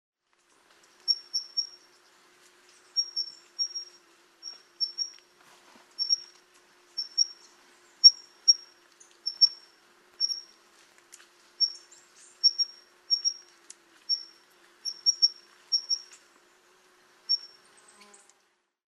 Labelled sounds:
Bluish Flowerpiercer (Diglossa caerulescens)
- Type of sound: call
- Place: Chamicero del Perijá Proaves Reserve, Cesar, Colombia
- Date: 2021-11-12 07:30